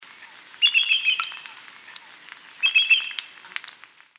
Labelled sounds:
Greater Yellowlegs (Tringa melanoleuca)
- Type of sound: flight call
- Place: Maraú, BA. Campinho, Brazil
- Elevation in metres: 50
- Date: 2001-01-20 08:11